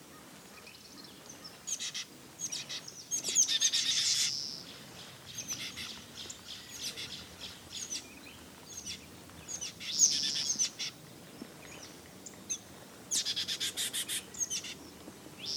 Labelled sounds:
Oak Titmouse (Baeolophus inornatus)